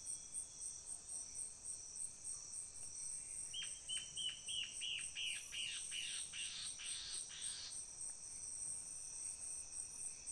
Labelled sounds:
Peruvian Warbling Antbird (Hypocnemis peruviana)
- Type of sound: song